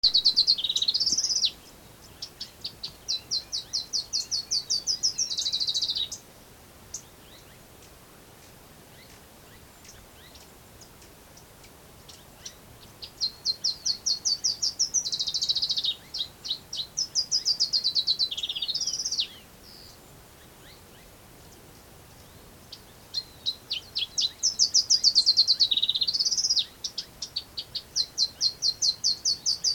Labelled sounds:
Black-crested Warbler (Myiothlypis nigrocristata)
- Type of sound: song
- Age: adult
- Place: Belmira, Antioquia, Colombia
- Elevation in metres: 2800
- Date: 2021-07-29 06:43
- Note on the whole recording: Dos individuos, arbustos altos